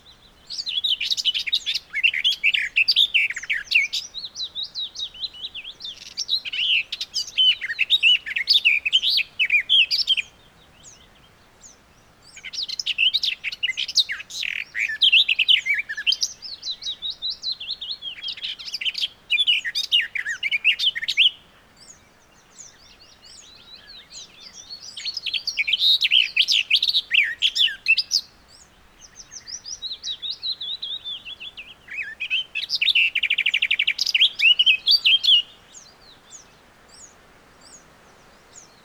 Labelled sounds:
Garden Warbler (Sylvia borin)